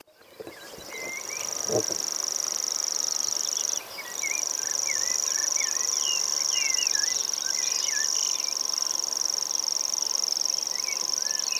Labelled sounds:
Common Grasshopper Warbler (Locustella naevia)
- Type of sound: song
- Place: Dillingen a.d.Donau (near Gundelfingen an der Donau), Bavarian Swabia, Bavaria, Germany
- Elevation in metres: 440
- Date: 2021-06-11 20:45
- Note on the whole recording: High pass cut at 400 Hz